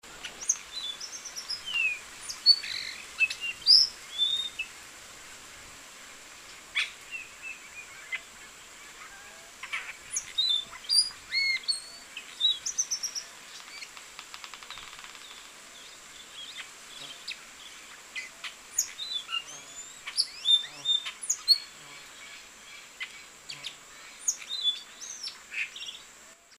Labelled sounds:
Epaulet Oriole (Icterus cayanensis)
- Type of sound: song
- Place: Saül, French Guiana
- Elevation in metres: 220
- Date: 2015-01-15 7:41